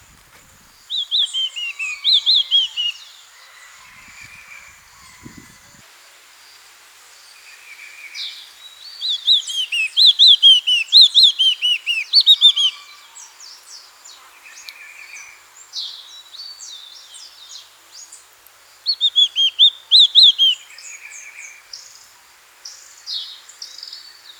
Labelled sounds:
Masked Gnatcatcher (Polioptila dumicola)
- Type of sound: song
- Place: Araraquara, São Paulo, Brazil
- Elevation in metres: 600
- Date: 2019-01-13 16:30